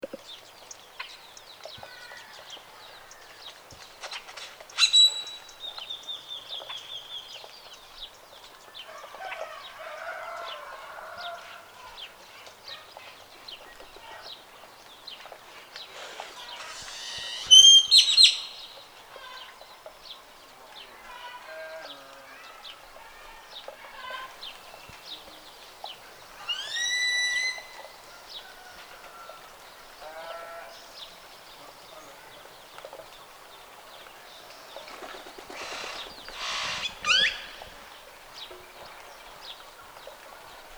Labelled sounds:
Great-tailed Grackle (Quiscalus mexicanus)
- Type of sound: call
- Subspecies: mexicanus
- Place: northeast of San Cristobal de las Casas, Chiapas, Mexico
- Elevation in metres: 2800
- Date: 2015-03-19 15:56